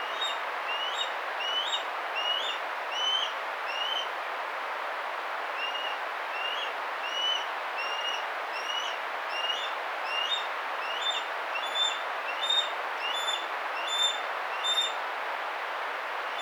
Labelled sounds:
Harris's Hawk (Parabuteo unicinctus)